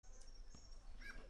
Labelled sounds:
White-necked Thrush (Turdus albicollis)
- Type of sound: call
- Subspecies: contemptus
- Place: Nor Yungas, Departamento de La Paz, Bolivia
- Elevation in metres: 1600
- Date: 2016-09-17 07:30
- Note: Single call note from a bird prior to taking flight, after responding to playback by flying into view, in the well-treed garden of a hotel